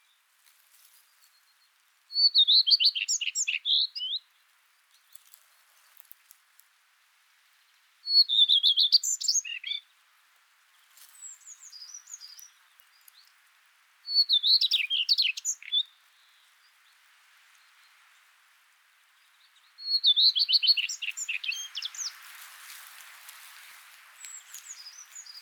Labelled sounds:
Common Redstart (Phoenicurus phoenicurus)
- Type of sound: song